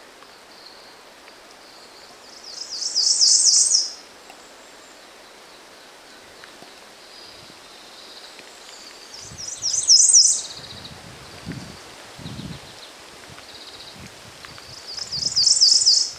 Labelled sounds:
Ijima's Leaf Warbler (Phylloscopus ijimae)